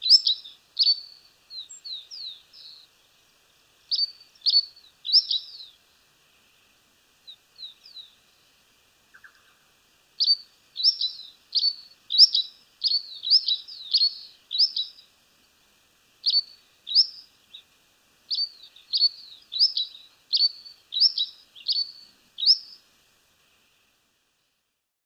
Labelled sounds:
Patagonian Sierra Finch (Phrygilus patagonicus)
- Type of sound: song